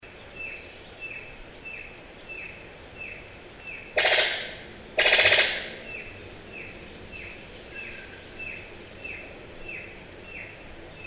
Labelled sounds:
Brown Sicklebill (Epimachus meyeri)
- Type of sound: call
- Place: Kumul Lodge trail, Papua New Guinea
- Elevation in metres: 2800
- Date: 2007-07-03 11:26